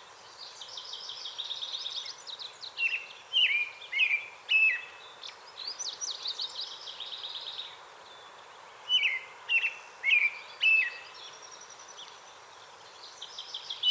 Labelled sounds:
American Robin (Turdus migratorius)
- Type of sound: song